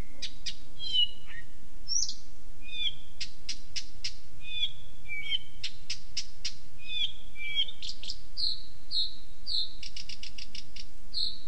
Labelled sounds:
Blyth's Reed Warbler (Acrocephalus dumetorum)
- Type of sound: song